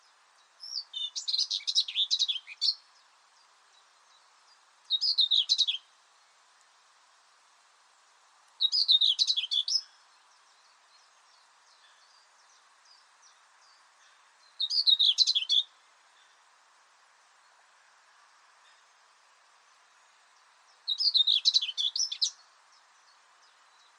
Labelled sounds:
Common Whitethroat (Curruca communis)
- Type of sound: song
- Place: Genneper Parken, Eindhoven, Noord-Brabant, Netherlands
- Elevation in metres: 20
- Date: 2018-08-18 08:03